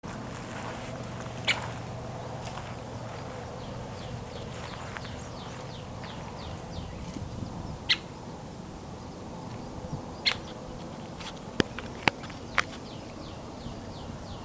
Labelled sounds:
White-winged Woodpecker (Dendrocopos leucopterus)
- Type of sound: call
- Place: Shieli District, Kyzylorda Province, Kazakhstan
- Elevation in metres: 140
- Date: 2014-05-02 06:30